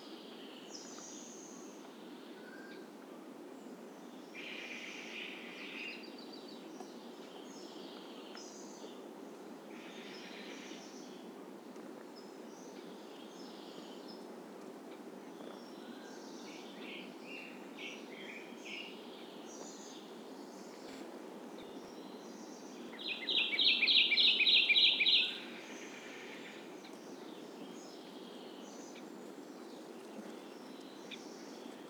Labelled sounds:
Kentucky Warbler (Geothlypis formosa)
- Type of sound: song